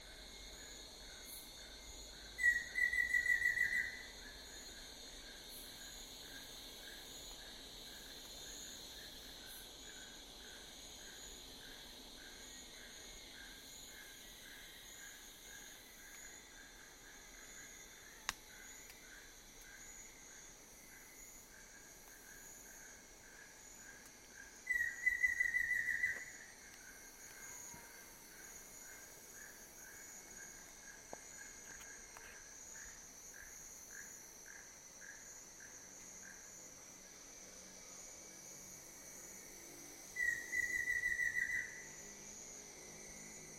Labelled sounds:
Mayan Antthrush (Formicarius moniliger)
- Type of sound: song
- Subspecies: moniliger
- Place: Bonampak, Chiapas, Mexico
- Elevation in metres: 320
- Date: 2010-07-24